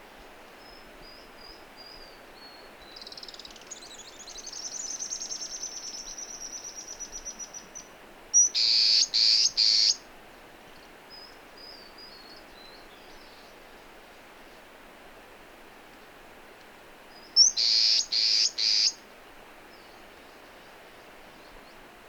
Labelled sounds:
Rufous-tailed Antbird (Drymophila genei)
- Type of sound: song